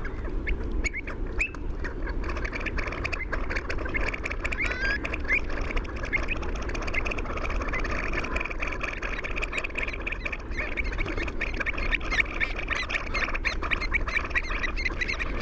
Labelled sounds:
Pied Avocet (Recurvirostra avosetta)
- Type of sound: call